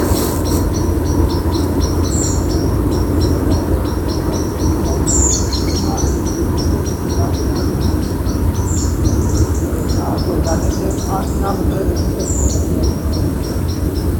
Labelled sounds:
Redwing (Turdus iliacus)
- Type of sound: call
- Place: Osijek, Osijek Oblast, Osijek-Baranja County, Croatia
- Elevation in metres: 30
- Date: 2021-11-27 16:00